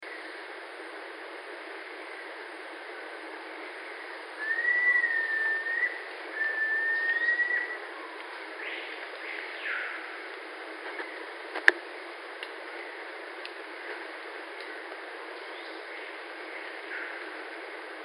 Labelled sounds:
Eastern Striolated Puffbird (Nystalus striolatus)
- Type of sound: song
- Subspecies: striolatus
- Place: Machadinho d'Oeste, Rondônia, Brazil
- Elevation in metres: 90
- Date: 2014-02-09 07:30